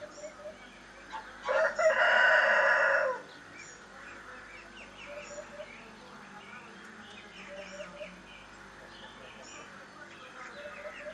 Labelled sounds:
Eurasian Hoopoe (Upupa epops)
- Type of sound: song